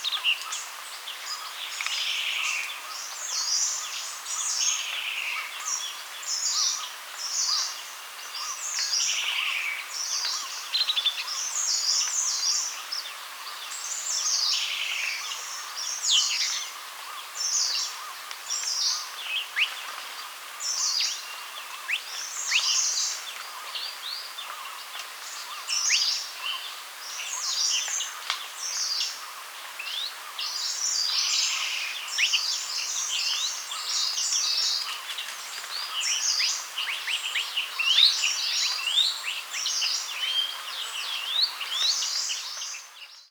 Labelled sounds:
Scarlet Minivet (Pericrocotus speciosus)
- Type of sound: song